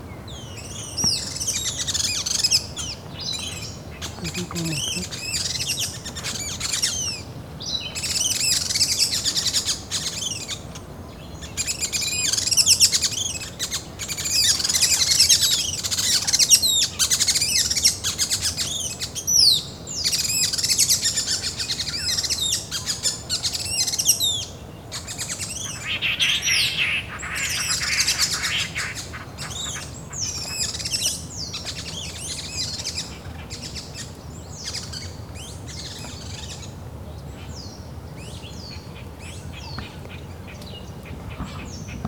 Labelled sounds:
Rose-throated Becard (Pachyramphus aglaiae)
- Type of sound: flight call
- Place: Parque Estatal Cerro Punhuato, Mexico
- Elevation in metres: 2200
- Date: 2012-05-09 10:00
- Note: Subtropical Dry Shrubland. Two individuals chasing each other around